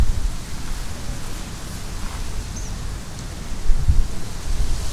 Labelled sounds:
Tree Pipit (Anthus trivialis)
- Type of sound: flight call
- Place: Noordwijkerhout, Noordwijkerhout, Zuid-Holland, Netherlands
- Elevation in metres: 10
- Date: 2020-09-27 10:30